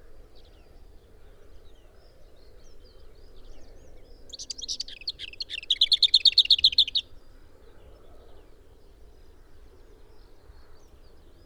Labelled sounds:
Lesser Whitethroat (Curruca curruca)
- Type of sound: song